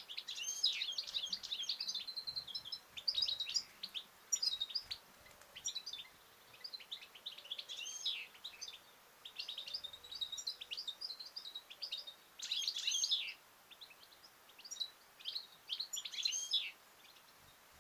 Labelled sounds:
European Goldfinch (Carduelis carduelis)